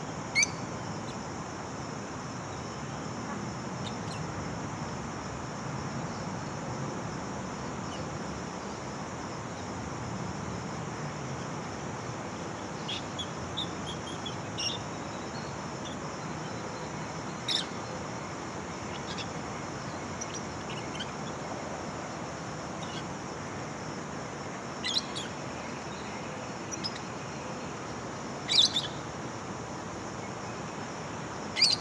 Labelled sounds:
Rosy-faced Lovebird (Agapornis roseicollis)
- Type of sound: call